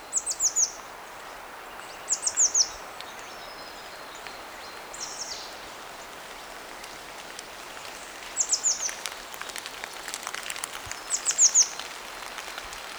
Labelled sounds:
Eurasian Blue Tit (Cyanistes caeruleus)